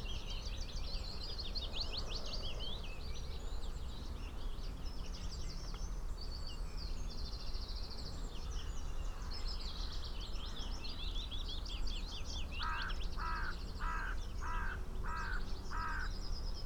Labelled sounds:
Eurasian Blackcap (Sylvia atricapilla)
- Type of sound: song